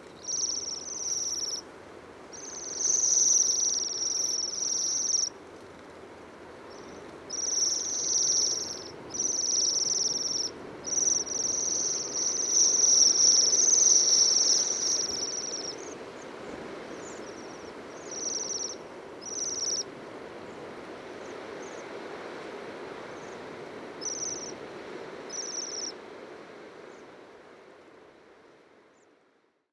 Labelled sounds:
Bohemian Waxwing (Bombycilla garrulus)